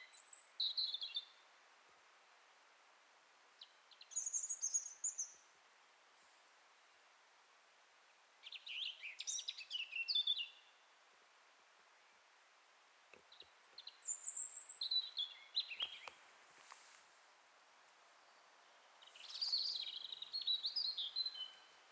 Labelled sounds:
European Robin (Erithacus rubecula)
- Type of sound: song